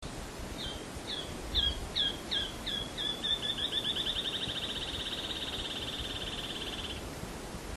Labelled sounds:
Brown-rumped Tapaculo (Scytalopus latebricola)
- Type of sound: song
- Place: RNA El Dorado, Sierra de Santa Marta, Magdalena, Colombia
- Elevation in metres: 2050
- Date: 2006-09-02 6:36
- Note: regular song